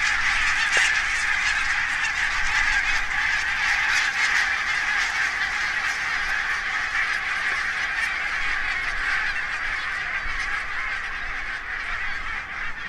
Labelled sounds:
Barnacle Goose (Branta leucopsis)